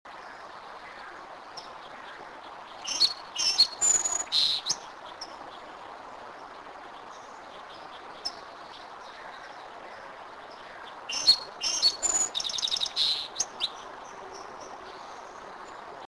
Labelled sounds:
Song Sparrow (Melospiza melodia)
- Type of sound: song
- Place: Hidden Hills, CA, United States
- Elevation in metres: 280
- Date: 2010-12-24 08:00
- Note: two variations back to back